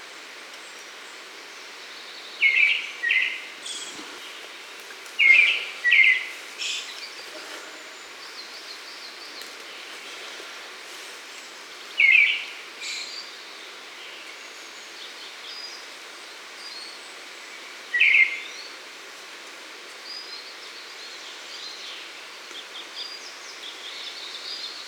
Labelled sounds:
Eyebrowed Thrush (Turdus obscurus)
- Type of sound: song